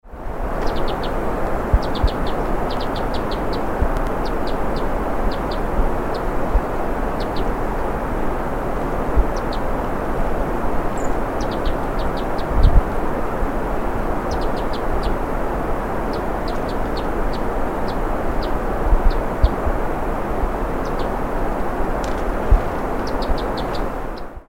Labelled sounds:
Mountain Wren (Troglodytes solstitialis)
- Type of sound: call
- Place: Layamani area, Japumayo Valley, Cusco, Peru
- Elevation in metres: 3000
- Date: 2009-06-13 7:05
- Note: At least 3 birds (just one vocalizing?)